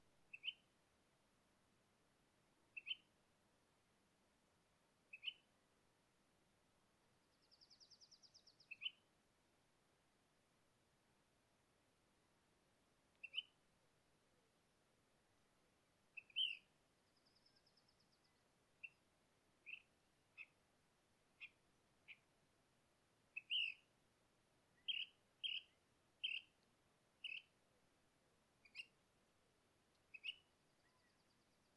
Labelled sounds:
Ash-throated Flycatcher (Myiarchus cinerascens)
- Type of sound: call
- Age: adult
- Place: Cibola, La Paz County, Arizona, United States
- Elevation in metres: 70
- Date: 2020-04-27 07:30
- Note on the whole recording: Calling from snag about 5m away, perched there for a few minutes and left